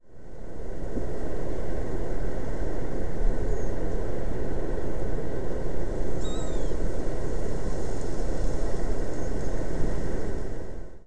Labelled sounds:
Northern Lapwing (Vanellus vanellus)
- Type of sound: nocturnal flight call
- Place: Landsort, Nynäshamn Municipality, Stockholms län, Sweden
- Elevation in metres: 10
- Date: 2021-11-02 21:00